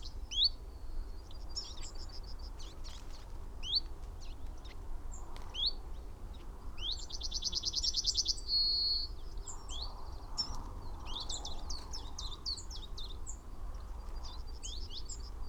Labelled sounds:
Common Chiffchaff (Phylloscopus collybita)